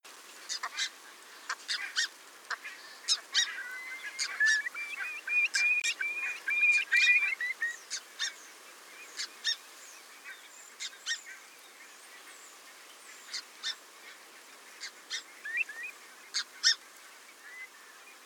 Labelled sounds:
Red-breasted Goose (Branta ruficollis)
- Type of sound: call
- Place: Buren, Ameland, Friesland, Netherlands
- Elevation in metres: 0
- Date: 2021-04-16 12:01